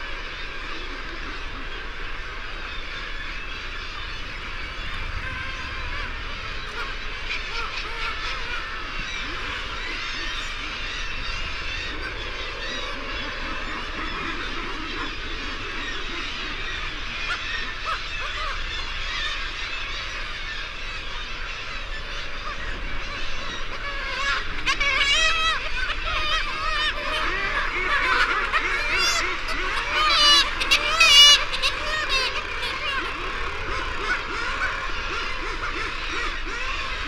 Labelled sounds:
Black-legged Kittiwake (Rissa tridactyla)